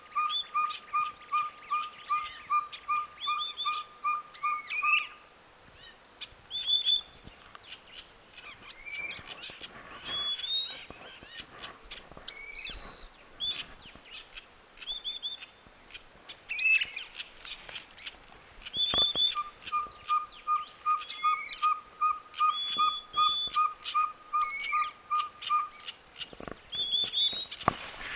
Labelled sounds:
Ferruginous Pygmy Owl (Glaucidium brasilianum)
- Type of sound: call